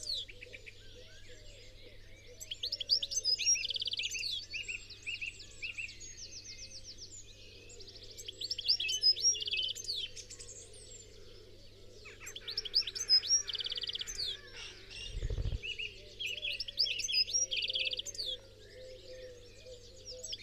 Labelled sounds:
European Goldfinch (Carduelis carduelis)
- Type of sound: call, song
- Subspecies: carduelis
- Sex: male
- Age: adult
- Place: Ryedale District (near Helperthorpe), North Yorkshire, England, United Kingdom
- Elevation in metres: 80
- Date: 2023-05-23 05:39
- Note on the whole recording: Goldfinch call ... song ..? not edited ... background noise